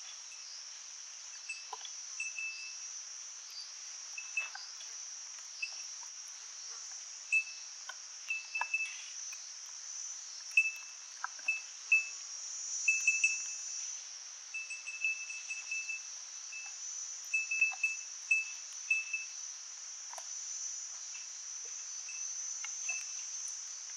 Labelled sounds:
Black-tailed Crake (Zapornia bicolor)
- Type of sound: song